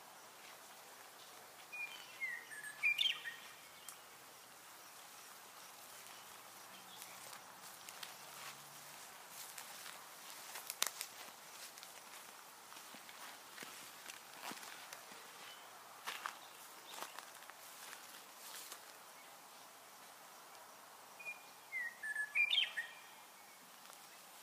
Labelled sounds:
Western Meadowlark (Sturnella neglecta)
- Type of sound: call, song
- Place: Pawnee Grasslands, United States
- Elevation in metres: 1600
- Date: 2015-07-09 12:00